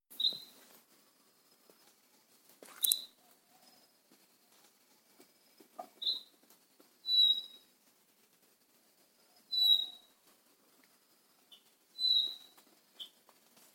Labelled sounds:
Short-billed Minivet (Pericrocotus brevirostris)
- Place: Jeypore, Dibrugarh, Assam, India
- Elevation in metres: 130
- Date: 2020-01-18 08:00